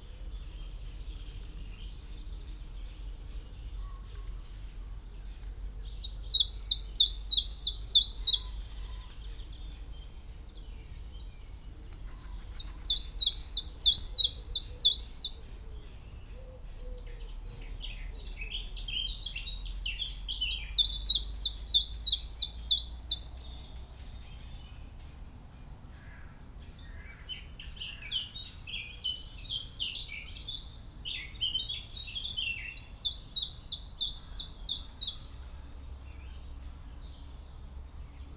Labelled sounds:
Common Chiffchaff (Phylloscopus collybita)
- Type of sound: song